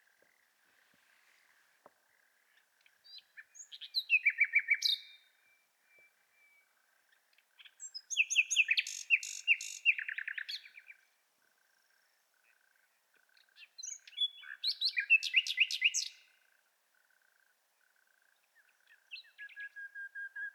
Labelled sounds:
Common Nightingale (Luscinia megarhynchos)
- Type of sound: song
- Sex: male
- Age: adult
- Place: Hoorn Terschelling, Terschelling, Friesland, Netherlands
- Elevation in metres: 0
- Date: 2021-05-16 00:43
- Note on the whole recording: I guess one of the nicest recordings of a Common Nightingale? :-) Part of the typical song is abnormally long at 03:29